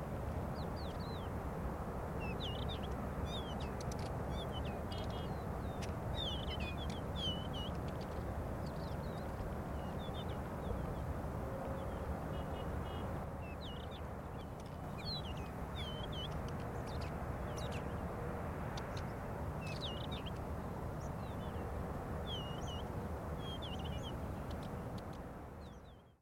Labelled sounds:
Desert Wheatear (Oenanthe deserti)